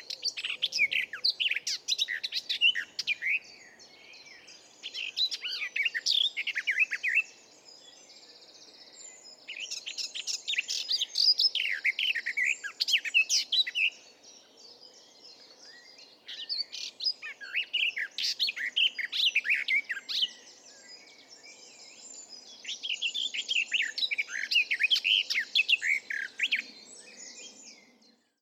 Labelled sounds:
Garden Warbler (Sylvia borin)
- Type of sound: song